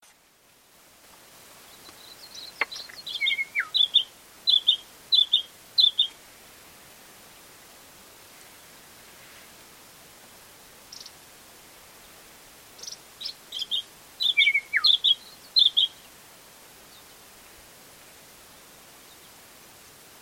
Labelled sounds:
Long-billed Crombec (Sylvietta rufescens)
- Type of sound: call
- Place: Camdeboo National Park (near Graaff-Reinet), Western District, Eastern Cape, South Africa
- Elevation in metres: 800
- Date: 2018-11-26 08:30